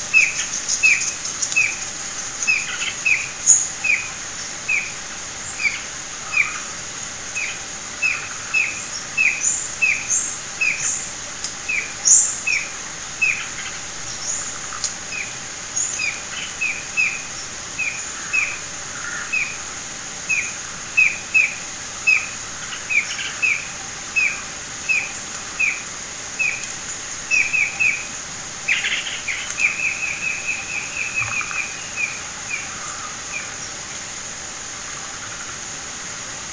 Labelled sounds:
Bougainville White-eye (Zosterops hamlini)
- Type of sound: call